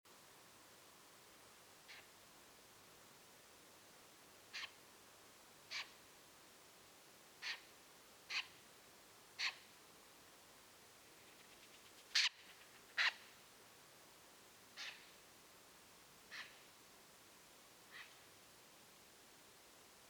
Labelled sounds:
Common Snipe (Gallinago gallinago)
- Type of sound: flight call, nocturnal flight call
- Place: Baile nan Granndach, Strath Spè, Na Gaidhealtachd, Scotland, United Kingdom
- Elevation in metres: 220
- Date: 2020-09-23 04:02